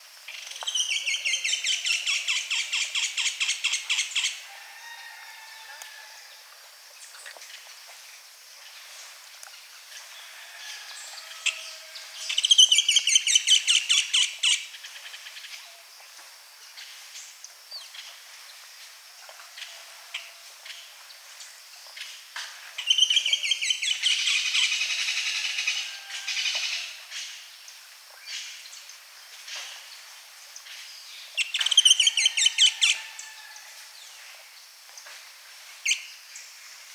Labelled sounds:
Amazon Kingfisher (Chloroceryle amazona)
- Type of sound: song
- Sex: male
- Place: Linda Vista, Catemaco, Veracruz, Mexico
- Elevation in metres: 340
- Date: 2021-01-10 07:00